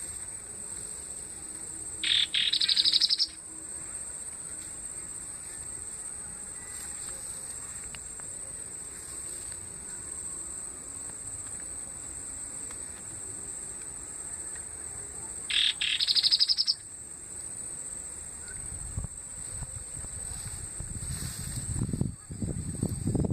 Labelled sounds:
Chestnut-capped Babbler (Timalia pileata)
- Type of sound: call